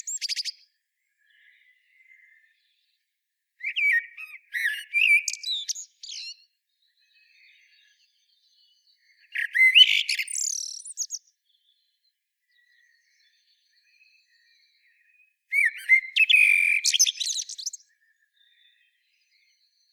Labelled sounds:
Common Blackbird (Turdus merula)
- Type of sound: song